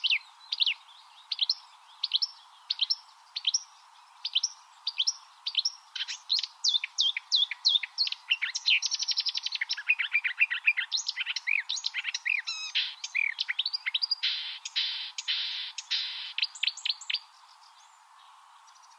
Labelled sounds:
Marsh Warbler (Acrocephalus palustris)
- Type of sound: song